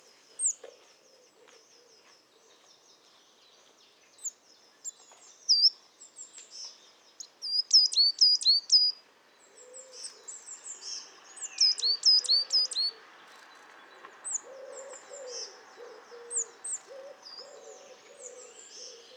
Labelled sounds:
Coal Tit (Periparus ater)
- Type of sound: "tsiu", flight call
- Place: Ville-d'Avray, Hauts-de-Seine, Île-de-France, France
- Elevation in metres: 130
- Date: 2020-03-28 10:00